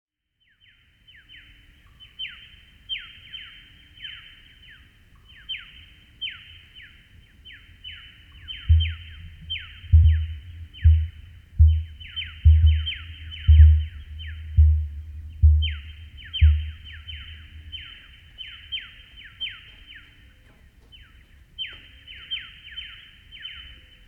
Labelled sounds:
Emu (Dromaius novaehollandiae)
- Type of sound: song
- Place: The Pilliga, New South Wales, Australia
- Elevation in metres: 320
- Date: 2020-06-27 06:30